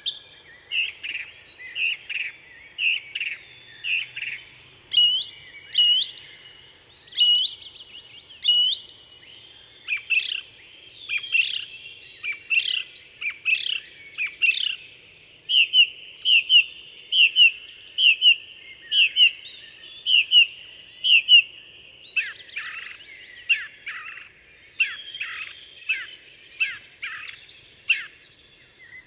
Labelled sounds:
Song Thrush (Turdus philomelos)
- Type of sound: song